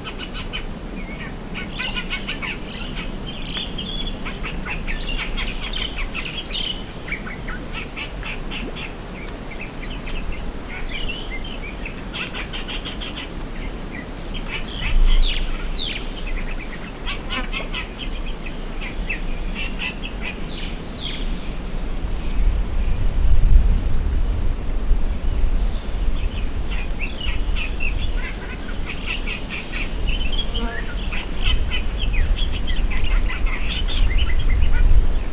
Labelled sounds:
Cook Reed Warbler (Acrocephalus kerearako)
- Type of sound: song